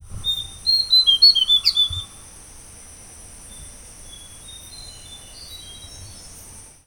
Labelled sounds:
Lesser Shortwing (Brachypteryx leucophris)
- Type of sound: song
- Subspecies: leucophris
- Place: Cisarua, Bogor Regency, West Java, Indonesia
- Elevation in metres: 1300
- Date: 2023-06-24 13:30